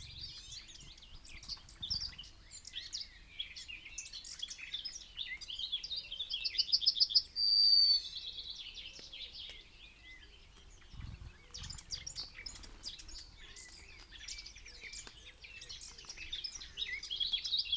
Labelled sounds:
Yellowhammer (Emberiza citrinella)
- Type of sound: song